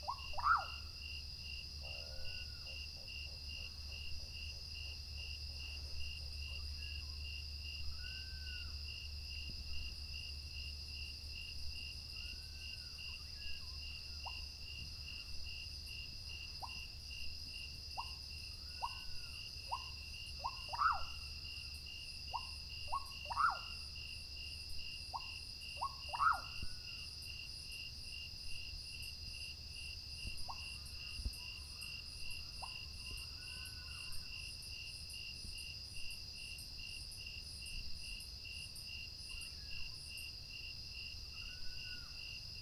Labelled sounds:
Pauraque (Nyctidromus albicollis)
- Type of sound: call